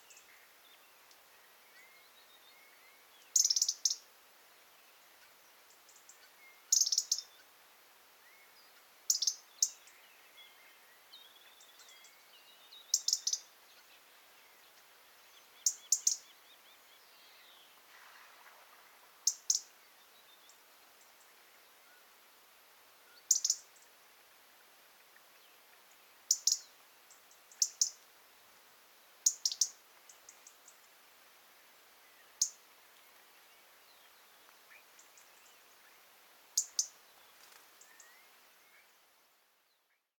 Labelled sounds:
European Robin (Erithacus rubecula)
- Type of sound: call